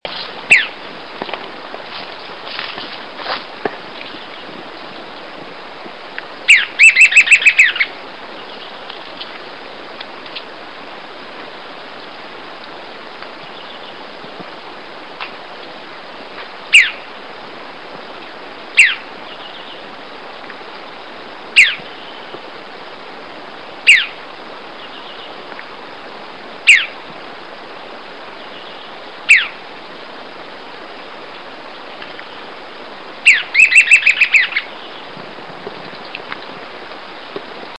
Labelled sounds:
Black-capped Piprites (Piprites pileata)
- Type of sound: call, song
- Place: Rio Negrinho, Santa Catarina, Brazil
- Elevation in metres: 983
- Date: 2008-07-10 12:20